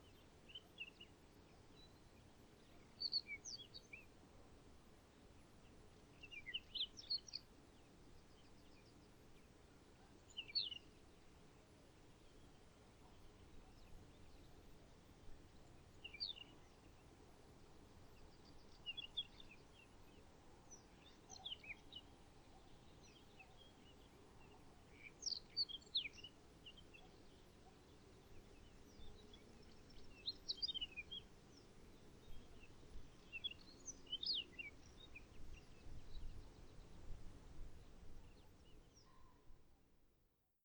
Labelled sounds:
Whinchat (Saxicola rubetra)
- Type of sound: song